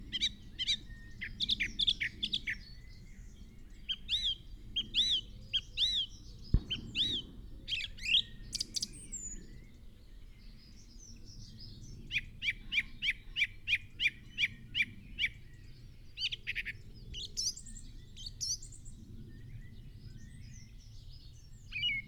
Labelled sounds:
Song Thrush (Turdus philomelos)
- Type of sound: song
- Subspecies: clarkei
- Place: Ryedale District (near West Lutton), North Yorkshire, England, United Kingdom
- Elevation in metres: 100
- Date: 2018-04-08 06:11